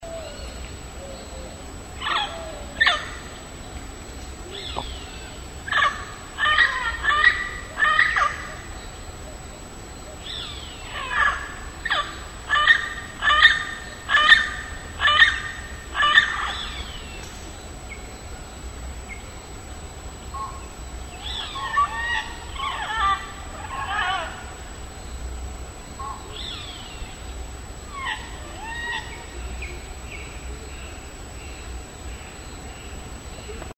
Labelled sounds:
Yellow-naped Amazon (Amazona auropalliata)
- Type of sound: call
- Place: ANP Normandia, Jiquilisco, Usulutan, El Salvador
- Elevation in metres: 20
- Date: 2010-02-20 18:04